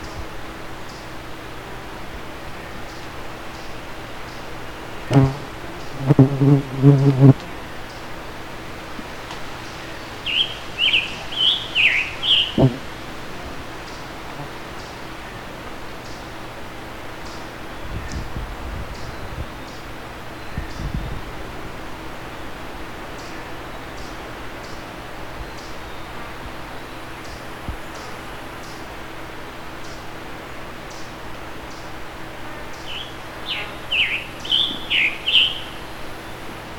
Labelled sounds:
Scarlet Tanager (Piranga olivacea)
- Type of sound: song